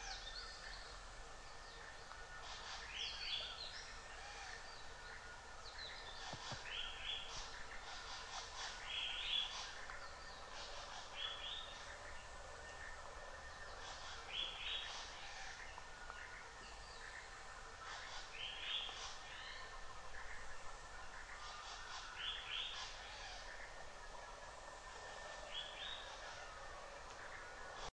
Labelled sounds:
Velvet-mantled Drongo (Dicrurus modestus)
- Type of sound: call